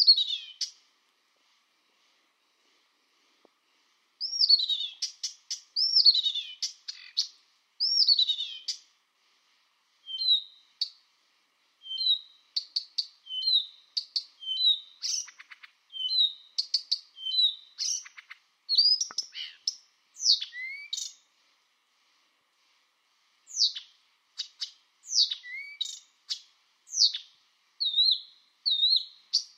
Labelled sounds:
Blyth's Reed Warbler (Acrocephalus dumetorum)
- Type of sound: song